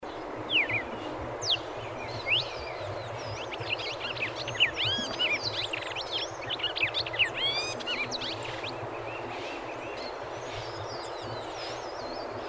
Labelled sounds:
Red-crested Cardinal (Paroaria coronata)
- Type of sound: song
- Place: Ibirapuera Park, São Paulo city, São Paulo State, Brazil
- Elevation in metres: 750
- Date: 2010-10-27 11:00
- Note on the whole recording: paired with Paroaria dominicana, both arising from release